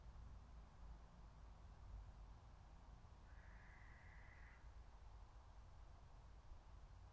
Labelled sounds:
Western Barn Owl (Tyto alba)
- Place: Norwich, Norfolk, England, United Kingdom
- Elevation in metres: 10
- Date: 2020-09-01 11:30